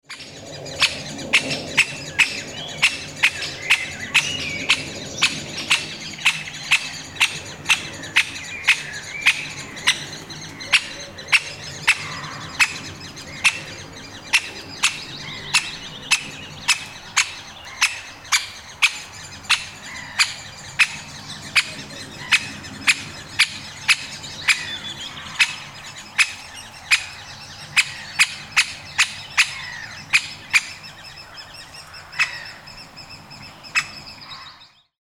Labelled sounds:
Great Spotted Woodpecker (Dendrocopos major)
- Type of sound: call
- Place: Soukka, Espoo, Uusimaa, Finland
- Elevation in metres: 20
- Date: 2014-05-30 17:00